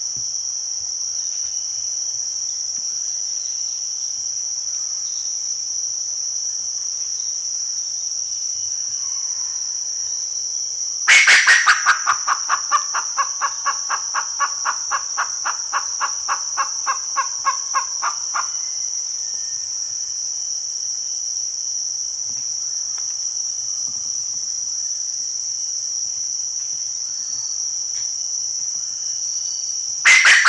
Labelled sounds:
Malayan Peacock-Pheasant (Polyplectron malacense)
- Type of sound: call